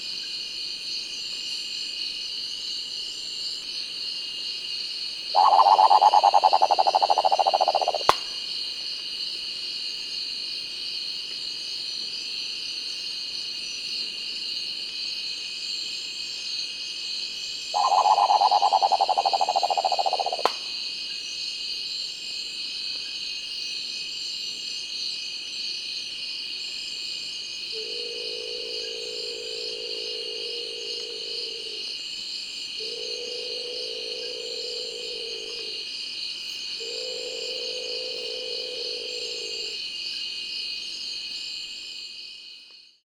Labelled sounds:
Marbled Frogmouth (Podargus ocellatus)